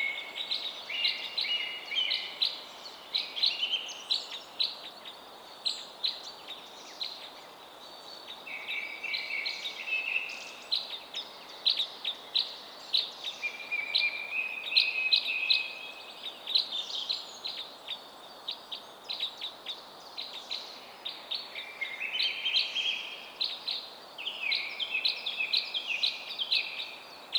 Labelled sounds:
Red Crossbill (Loxia curvirostra)
- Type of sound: flight call